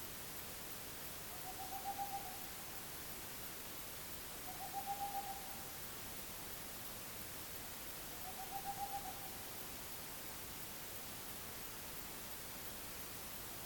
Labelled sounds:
Boreal Owl (Aegolius funereus)